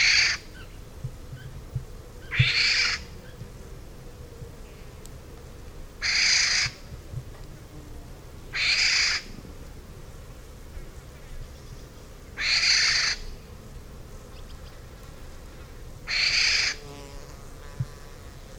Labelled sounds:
Eurasian Golden Oriole (Oriolus oriolus)
- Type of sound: call